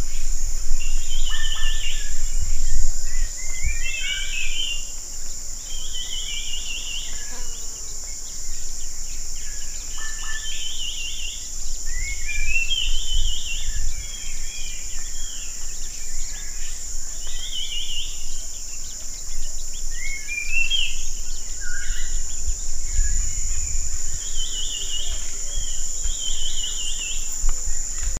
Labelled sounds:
Sulawesi Babbler (Pellorneum celebense)